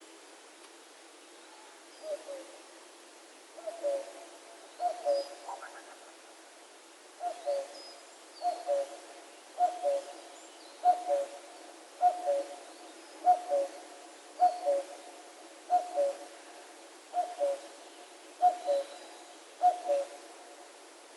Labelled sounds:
Common Cuckoo (Cuculus canorus)
- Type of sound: song
- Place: Stadtwald Augsburg, WEST OF LANGES GERÄUMT, Germany
- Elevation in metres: 500
- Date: 2015-06-07 05:30